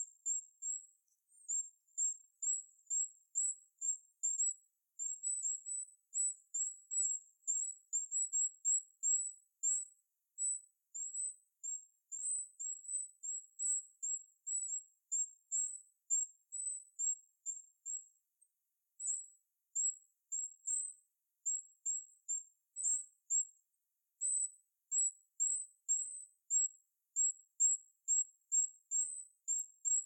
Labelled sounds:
Goldcrest (Regulus regulus)
- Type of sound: alarm call
- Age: adult
- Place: Neustadt bei Coburg, Oberfranken, Bayern, Germany
- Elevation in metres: 340
- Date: 2022-03-30 18:30